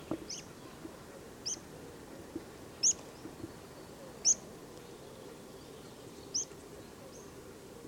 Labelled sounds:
Water Pipit (Anthus spinoletta)
- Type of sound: flight call
- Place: Vains, Manche, Normandie, France
- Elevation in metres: 10
- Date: 2022-01-12 17:00